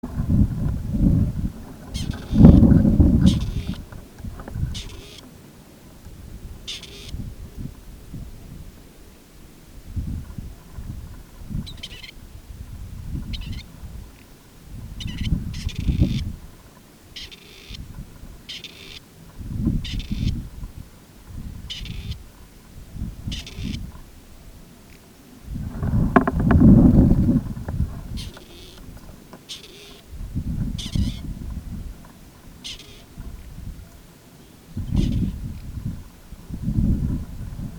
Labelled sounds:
Grey Partridge (Perdix perdix)
- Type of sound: song
- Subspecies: lucida
- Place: Apanasenkovskiy rayon, Stavropolskiy kray, Russian Federation
- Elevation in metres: 10
- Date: 2017-04-16 03:00